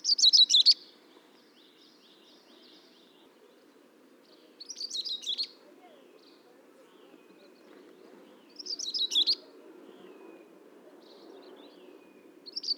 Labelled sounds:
Long-tailed Rosefinch (Carpodacus sibiricus)
- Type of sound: song